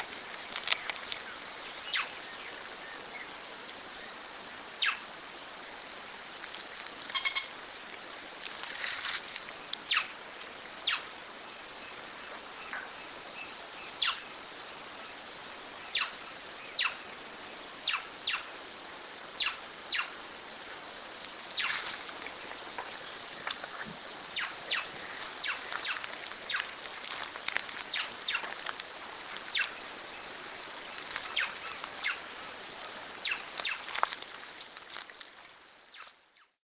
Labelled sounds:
Plush-crested Jay (Cyanocorax chrysops)
- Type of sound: call